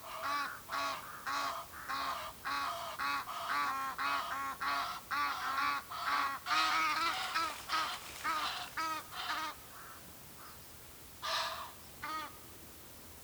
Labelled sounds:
Egyptian Goose (Alopochen aegyptiaca)
- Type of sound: call